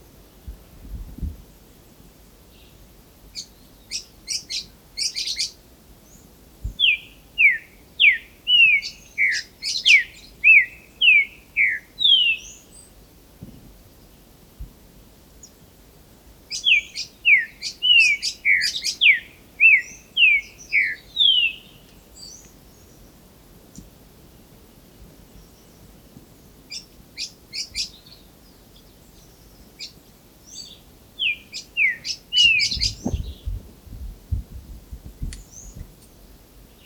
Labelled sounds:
Green-winged Saltator (Saltator similis)
- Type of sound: song